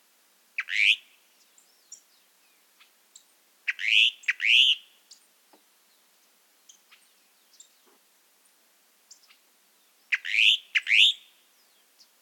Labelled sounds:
Chalk-browed Mockingbird (Mimus saturninus)
- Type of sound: song